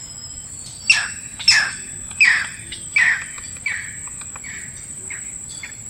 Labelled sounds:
Striated Heron (Butorides striata)
- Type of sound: alarm call, call
- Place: Legonkulon, Subang, Jawa Barat, Indonesia
- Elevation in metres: 10
- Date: 2014-09-25 09:30